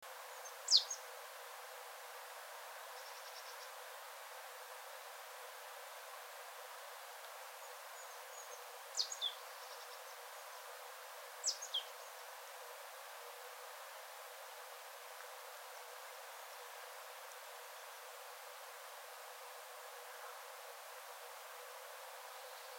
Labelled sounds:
Marsh Tit (Poecile palustris)
- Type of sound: call
- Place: Bobingen / Schwettinger -in Bayern, Germany
- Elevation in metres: 516
- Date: 2018-09-05